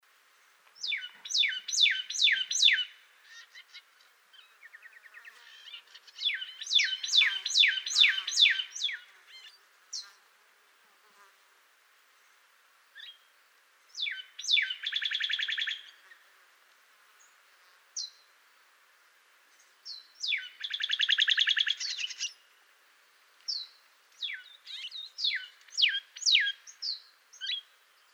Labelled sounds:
Northern Cardinal (Cardinalis cardinalis)
- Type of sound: call, song
- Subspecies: superbus
- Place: Round Valley, Chiricahua Mountains, Cochise Co., Arizona, United States
- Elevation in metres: 1300
- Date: 2015-05-01 07:40
- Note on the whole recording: includes some rapid series of high ticks